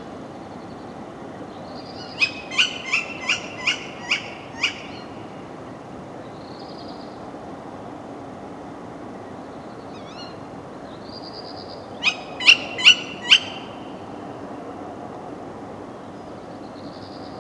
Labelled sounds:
Tawny Owl (Strix aluco)
- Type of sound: call